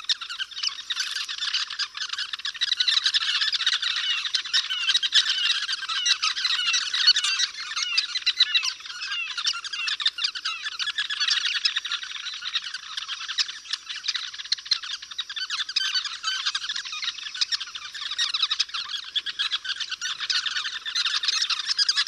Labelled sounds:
Sociable Weaver (Philetairus socius)
- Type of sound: call